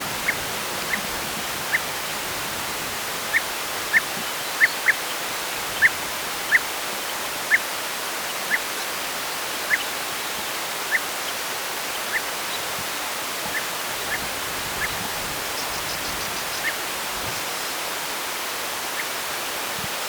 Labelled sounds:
European Bee-eater (Merops apiaster)
- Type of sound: flight call
- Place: Cabanas de Tavira (near Cabanas), Tavira, Faro, Portugal
- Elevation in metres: 0
- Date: 2019-05-04 11:56